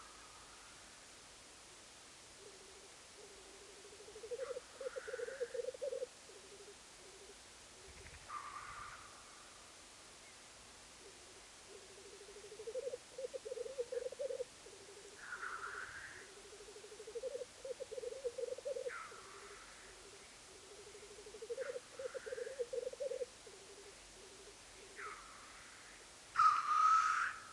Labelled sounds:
Black Grouse (Lyrurus tetrix)
- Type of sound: song